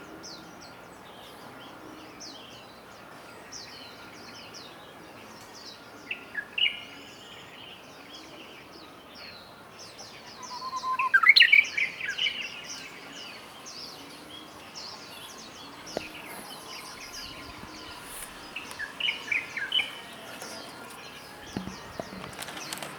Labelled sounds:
Manchurian Bush Warbler (Horornis canturians)
- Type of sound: song